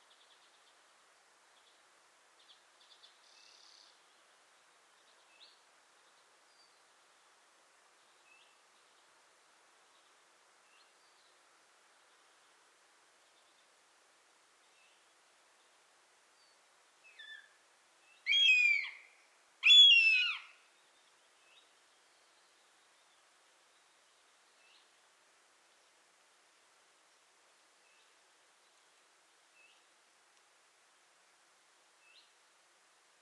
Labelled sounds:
Northern Goshawk (Accipiter gentilis)
- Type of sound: begging call